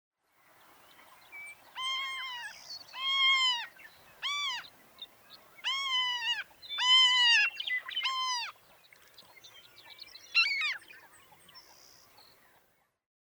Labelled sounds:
Franklin's Gull (Leucophaeus pipixcan)
- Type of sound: flight call
- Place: Benton Lake NWR, Great Falls, Montana, United States
- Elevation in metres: 1100
- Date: 2011-05-31 08:32